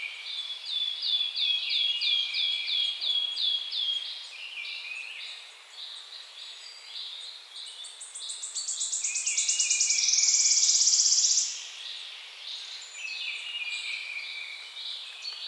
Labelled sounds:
Wood Warbler (Phylloscopus sibilatrix)
- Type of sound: song